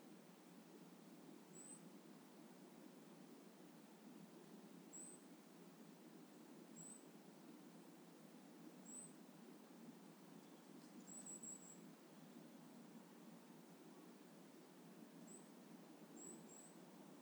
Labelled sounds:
Goldcrest (Regulus regulus)
- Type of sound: call
- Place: Bobingen / Schwettinger -in Bayern, Germany
- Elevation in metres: 516
- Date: 2020-11-01